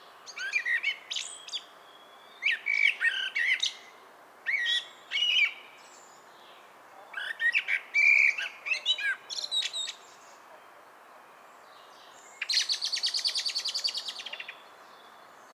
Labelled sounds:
Common Blackbird (Turdus merula)